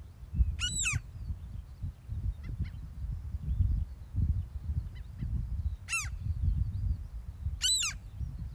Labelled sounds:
Common Gull (Larus canus)
- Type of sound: alarm call, flight call
- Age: adult
- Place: Quendale, Shetland Islands, Scotland, United Kingdom
- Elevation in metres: 40
- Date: 2023-05-10 10:30
- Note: Alarms calls from birds close to small colony